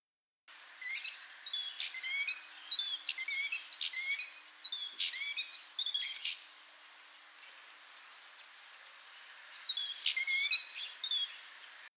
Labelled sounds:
Great Tit (Parus major)
- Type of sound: aberrant, song
- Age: adult
- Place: Kirchstr. 23, Hagenheim/Hofstetten, near Landsberg, Oberbayern, Bayern, Germany
- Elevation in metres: 650
- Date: 2021-02-01 13:02
- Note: during a break between rain a Great Tit, while pecking slowly at a sunflower seed sings sweet twirttering phrases I never heard. Eine Kohlmeise singt innerhalb kleiner Pausen zwischen dem Aufhacken eines Sonnenblumenkerns zarte ganz atypisches Zwitscherstrophen. Wetter aufklarend, frostfrei, Regenpause